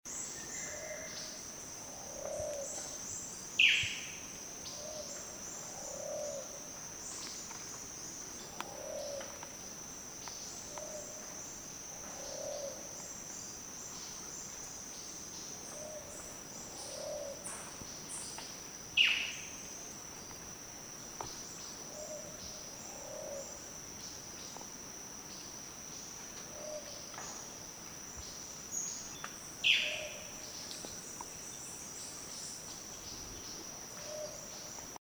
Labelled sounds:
Tschudi's Woodcreeper (Xiphorhynchus chunchotambo)
- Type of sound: call
- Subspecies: brevirostris
- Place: Cocha Camungo, Manu, Madre de Dios, Peru
- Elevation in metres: 280
- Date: 2011-08-01 09:30
- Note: Natural calls from an unseen bird in mixed-species understory flock in forest between river and cocha. Some editing to remove competing vocalizations from cut, so spaces between vocalizations are not natural